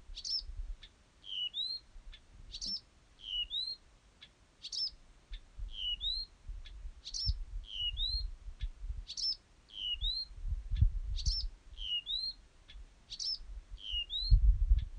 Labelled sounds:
Blyth's Reed Warbler (Acrocephalus dumetorum)
- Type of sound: song